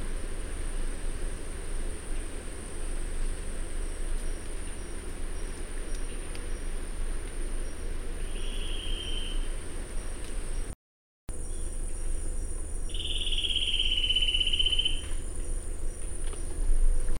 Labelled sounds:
Trilling Gnatwren (Ramphocaenus melanurus)
- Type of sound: song